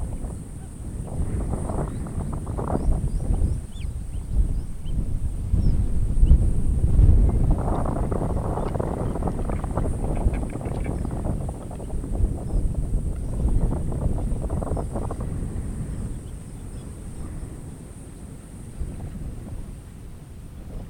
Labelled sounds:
Little Black Cormorant (Phalacrocorax sulcirostris)
- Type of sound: call